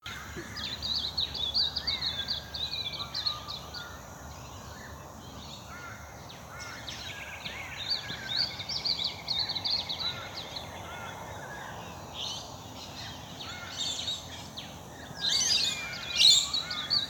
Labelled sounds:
Silvereye (Zosterops lateralis)
- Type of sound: song
- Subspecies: lateralis
- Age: adult
- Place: Aspley, Brisbane City, Queensland, Australia
- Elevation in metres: 30
- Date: 2020-11-01 06:20